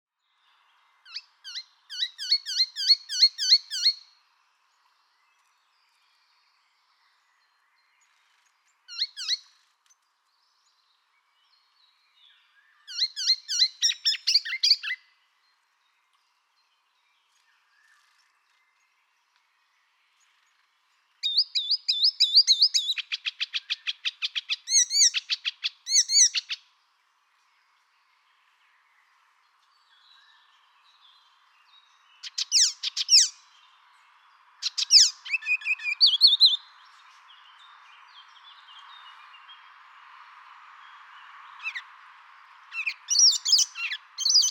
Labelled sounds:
Icterine Warbler (Hippolais icterina)
- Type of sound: song
- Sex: male
- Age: adult
- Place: Gmina Białowieża (near Białowieża), Powiat hajnowski, podlaskie, Poland
- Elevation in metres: 160
- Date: 2020-05-16 20:00
- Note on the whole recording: road noise near by in the background